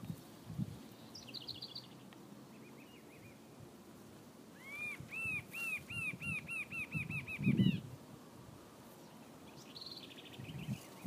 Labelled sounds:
Rufous-capped Antshrike (Thamnophilus ruficapillus)
- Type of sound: song
- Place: Bragança Paulista, Bragança Paulista, São Paulo, Brazil
- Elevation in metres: 1100
- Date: 2016-05-18 09:00